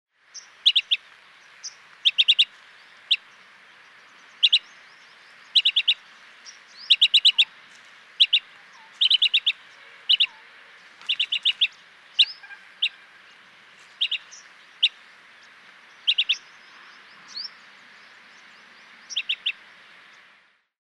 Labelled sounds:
Chestnut-headed Bee-eater (Merops leschenaulti)
- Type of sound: call
- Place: Mohan area, Corbett NP buffer zone, Uttarakhand, India
- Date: 2019-04-09 11:00
- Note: Calls of a bird near a nest hole